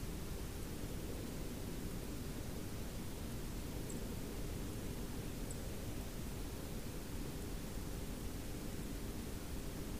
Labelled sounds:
Song Thrush (Turdus philomelos)
- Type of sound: nocturnal flight call
- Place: Roosendaal, Roosendaal, Noord-Brabant, Netherlands
- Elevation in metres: 10
- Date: 2020-10-02 02:51
- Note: Vogeltrek. Opname is niet aangepast